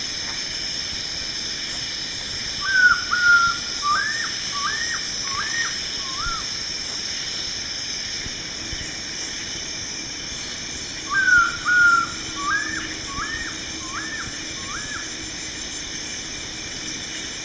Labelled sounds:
Oriental Bay Owl (Phodilus badius)
- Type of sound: song
- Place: Headquarters Area, Khao Soi Dao Wildlife Sanctuary, Thailand
- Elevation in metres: 300
- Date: 1984-05-22 21:00